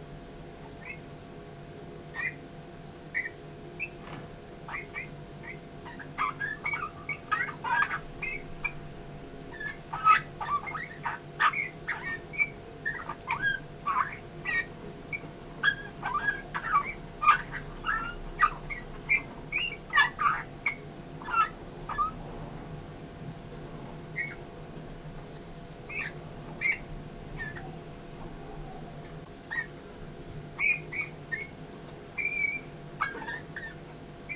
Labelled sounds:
Eurasian Bullfinch (Pyrrhula pyrrhula)
- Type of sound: song